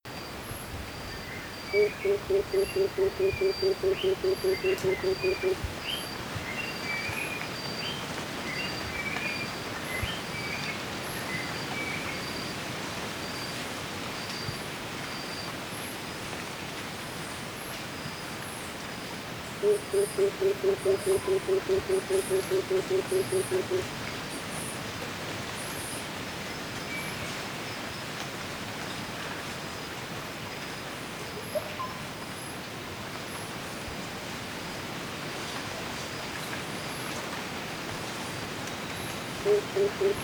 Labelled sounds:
White-mantled Barbet (Capito hypoleucus)
- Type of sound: song
- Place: RNA Arrierito Anqioqueño, Anorí, Antioquia, Colombia
- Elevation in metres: 1600
- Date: 2020-03-10 17:00